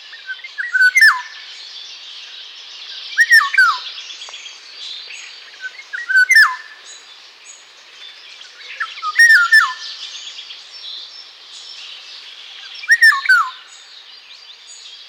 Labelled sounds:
Eurasian Golden Oriole (Oriolus oriolus)
- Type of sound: song